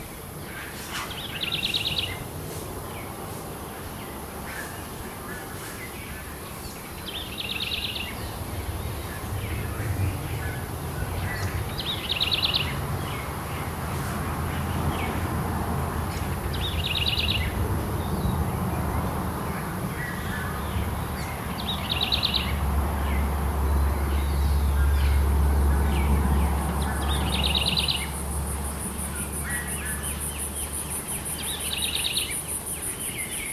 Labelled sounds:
House Wren (Troglodytes aedon)
- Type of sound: song
- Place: PP Urugua-i, Misiones, Argentina
- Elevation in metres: 320
- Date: 2018-11-29 15:30